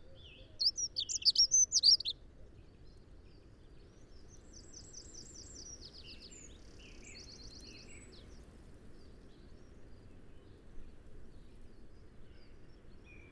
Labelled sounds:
Dunnock (Prunella modularis)
- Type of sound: song